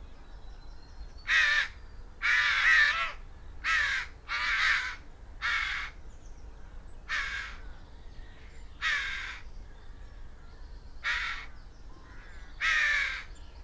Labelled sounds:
Carrion Crow (Corvus corone)